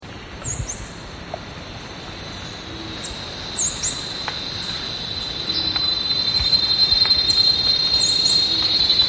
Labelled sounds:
Yellow-shouldered Grosbeak (Parkerthraustes humeralis)
- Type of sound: call
- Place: Serranías Beu & Chepete, Pilón Lajas Biosphere R., La Paz, Bolivia
- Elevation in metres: 750
- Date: 1998-09-25 8:37